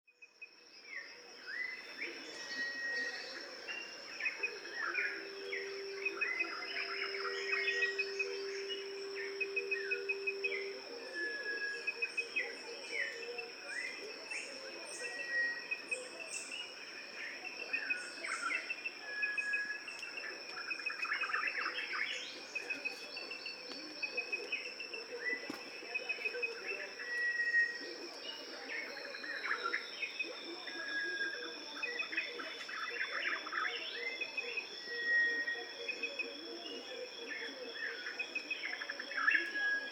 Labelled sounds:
Brown Illadopsis (Illadopsis fulvescens)
- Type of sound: song
- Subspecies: gularis
- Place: Atewa Range, Ghana
- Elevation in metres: 800
- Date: 2017-11-12 06:17